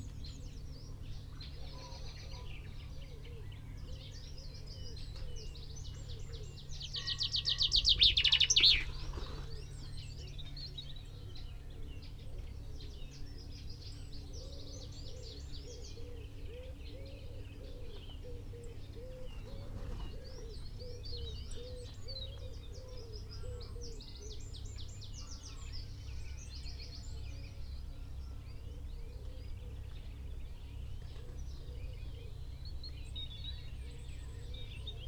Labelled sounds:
Common Chaffinch (Fringilla coelebs)
- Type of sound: song